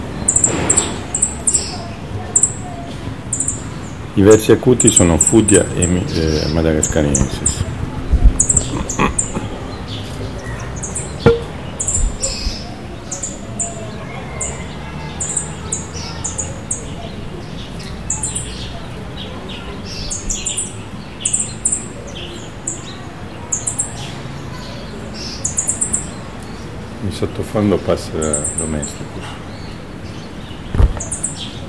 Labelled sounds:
Red Fody (Foudia madagascariensis)
- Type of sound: call
- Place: Moroni, Moroni, Ngazidja, Comoros
- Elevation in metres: 20
- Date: 2011-01-05 08:30